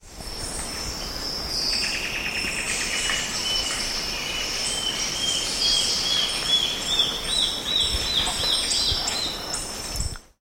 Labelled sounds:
Grey Antwren (Myrmotherula menetriesii)
- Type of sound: song
- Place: La Escalera, Bolívar, Venezuela
- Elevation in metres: 1400
- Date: 2008-02-10 00:00